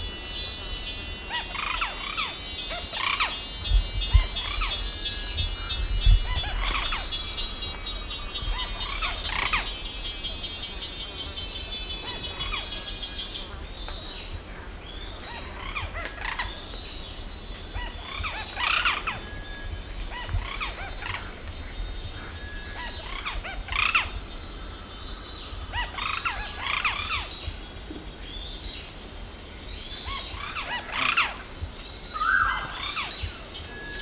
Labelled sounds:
Black-bellied Cuckoo (Piaya melanogaster)
- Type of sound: call
- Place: Noel Kempff Mercado National Park, Los Fierros, Bolivia
- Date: 2001-10-27 07:00
- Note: series of calls given by three individuals. Habitat: Evergreen lowland forest, Terra firme forest. Ref: NKM01A280